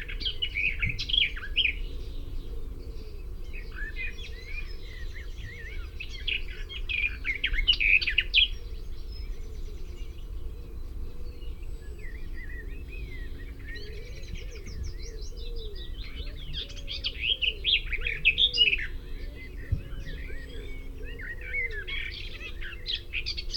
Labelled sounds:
Garden Warbler (Sylvia borin)
- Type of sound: song